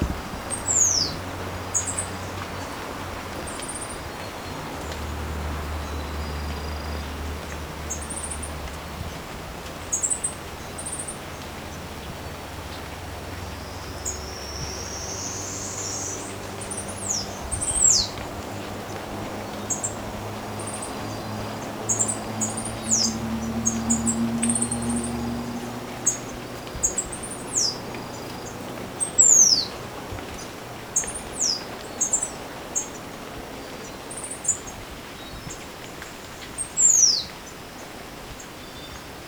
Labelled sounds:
Yellow-throated Tanager (Iridosornis analis)
- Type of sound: song
- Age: adult
- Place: Garcia Trail, Abra Patricia, Peru
- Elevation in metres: 1900
- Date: 2022-11-15 14:00